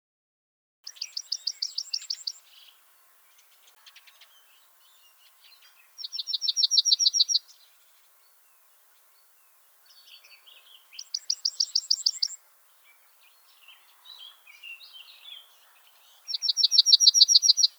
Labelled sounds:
Yellowhammer (Emberiza citrinella)
- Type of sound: song
- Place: Kirchstr. Hagenheim/Hofstetten, near Landsberg, Oberbayern, Bayern, Germany
- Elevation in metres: 650
- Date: 2019-05-08 11:07
- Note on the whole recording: changes between two different strophes (plus variations)